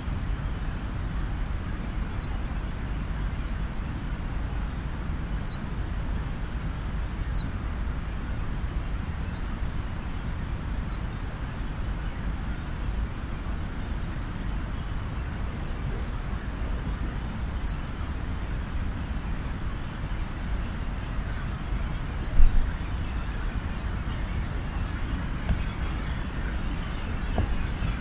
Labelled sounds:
Common Reed Bunting (Emberiza schoeniclus)
- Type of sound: call